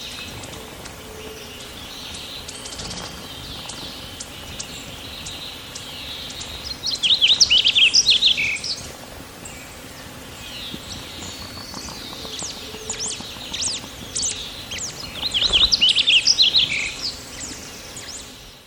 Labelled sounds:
Southern Yellowthroat (Geothlypis velata)
- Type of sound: song